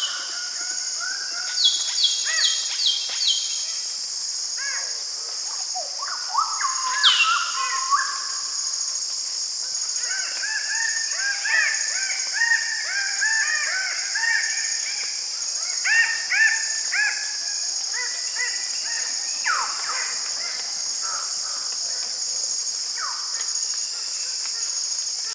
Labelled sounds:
Red Bird-of-paradise (Paradisaea rubra)
- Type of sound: song